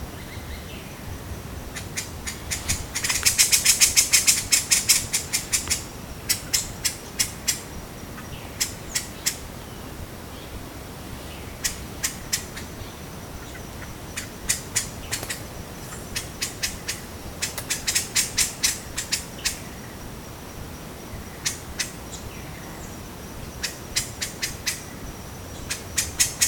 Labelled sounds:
Red-crowned Ant Tanager (Habia rubica)